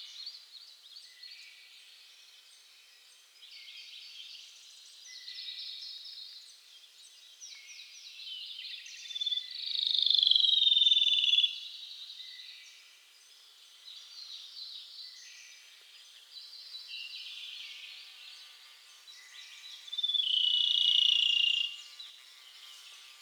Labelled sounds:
Rufous-tailed Robin (Larvivora sibilans)
- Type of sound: song